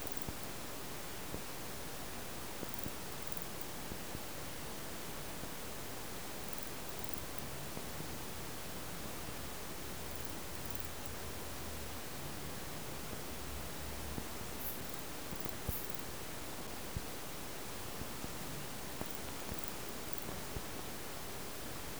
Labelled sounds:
Alpine Saw Bush-cricket (Barbitistes obtusus)
- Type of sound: calling song